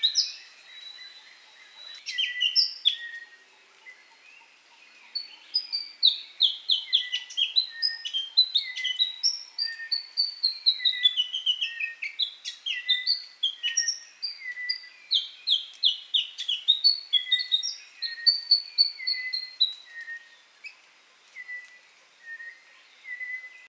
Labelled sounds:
Olive Sunbird (Cyanomitra olivacea)
- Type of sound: song